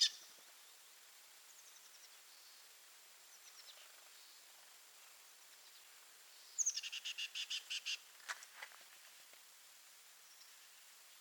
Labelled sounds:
Oak Titmouse (Baeolophus inornatus)
- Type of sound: call